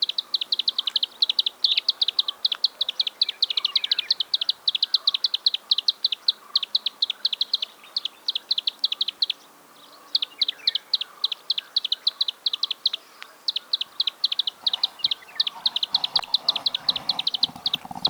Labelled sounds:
Plain Prinia (Prinia inornata)
- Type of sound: call